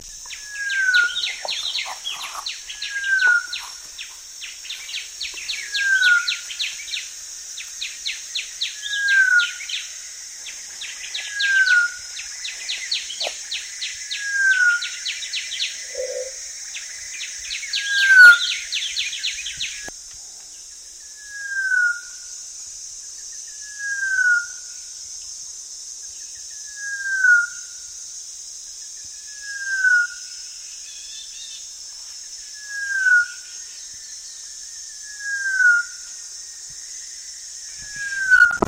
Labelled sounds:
Dark-throated Oriole (Oriolus xanthonotus)
- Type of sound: call, song
- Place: Borneo Rainforest Lodge, Danum Valley, Sabah, Borneo, Malaysia
- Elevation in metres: 170
- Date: 2015-04-14 08:30